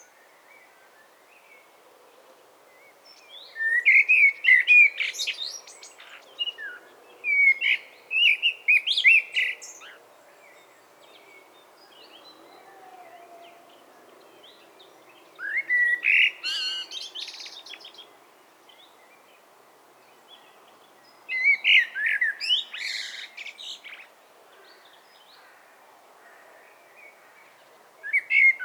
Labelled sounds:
Common Blackbird (Turdus merula)
- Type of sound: song